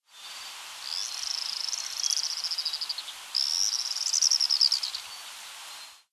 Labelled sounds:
White-tipped Swift (Aeronautes montivagus)
- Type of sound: call
- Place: Abra Patricia road, San Martín, Peru
- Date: 2007-12-30 08:00
- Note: ID certainty 100%. (Archiv. tape 523 side A track 184 seq. A)